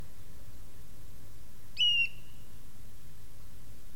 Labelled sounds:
European Golden Plover (Pluvialis apricaria)
- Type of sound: flight call, nocturnal flight call
- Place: Bempton, East Riding of Yorkshire, England, United Kingdom
- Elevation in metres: 70
- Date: 2022-11-15 02:00